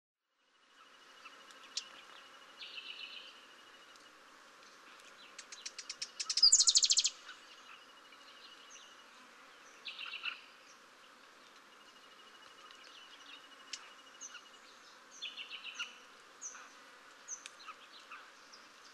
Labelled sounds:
Variable Sunbird (Cinnyris venustus)
- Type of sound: call, song
- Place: Mutinondo Wilderness area, Northern Province, Zambia
- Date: 2016-09-13 08:30